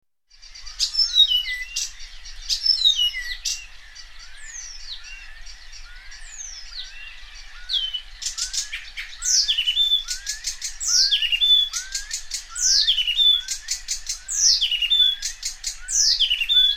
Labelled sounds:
Blyth's Reed Warbler (Acrocephalus dumetorum)
- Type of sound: song
- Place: Sääperi, Värtsilä, Finland
- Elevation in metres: 70
- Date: 1989-06-18